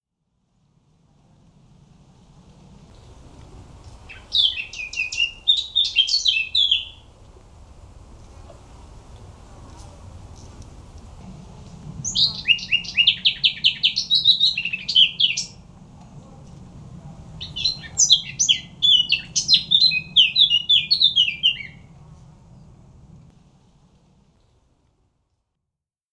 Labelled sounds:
Eurasian Blackcap (Sylvia atricapilla)
- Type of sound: imitation, song
- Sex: male
- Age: adult
- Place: Bocchigliero, Provincia di Cosenza, Calabria, Italy
- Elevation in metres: 850
- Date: 2023-07-11 16:41
- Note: This male imitated the song of the Nightingale